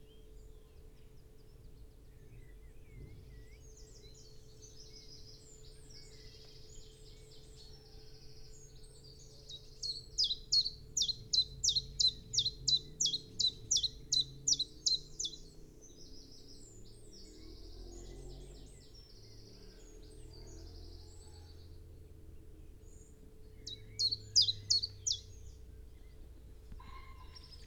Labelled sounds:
Common Chiffchaff (Phylloscopus collybita)
- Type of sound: song